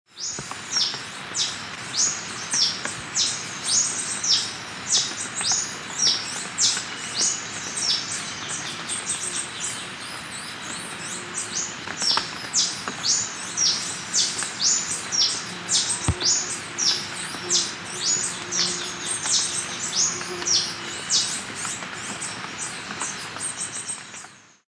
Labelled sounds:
Yellow-throated Bush Tanager (Chlorospingus flavigularis)
- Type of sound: song
- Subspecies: flavigularis
- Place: Napo: km 3 Narupa-Loreto road, Ecuador
- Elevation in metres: 1250
- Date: 1996-09-09 05:59